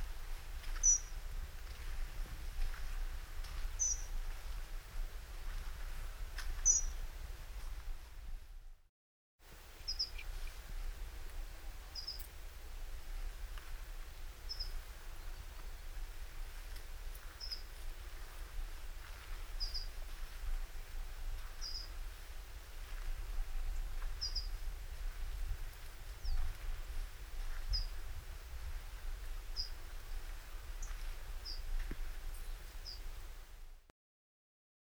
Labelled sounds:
Dunnock (Prunella modularis)